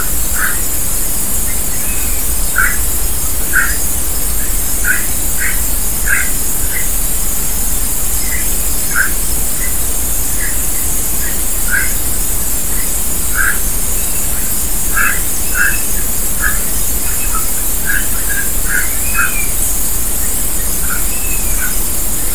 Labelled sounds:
Black Hawk-Eagle (Spizaetus tyrannus)
- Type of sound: call
- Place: Salto del Guairá, Salto del Guairá, Canindeyú. Refugio Biológico Binacional Mbaracayu, Paraguay
- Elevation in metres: 260
- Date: 2021-06-16 10:30